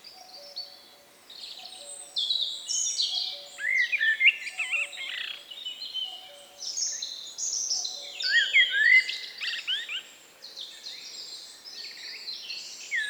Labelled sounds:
Common Blackbird (Turdus merula)
- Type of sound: song